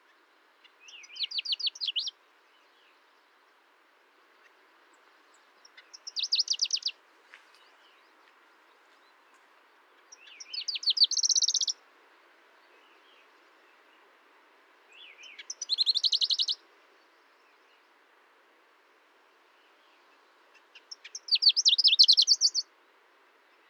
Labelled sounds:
Yellow-streaked Warbler (Phylloscopus armandii)
- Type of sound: song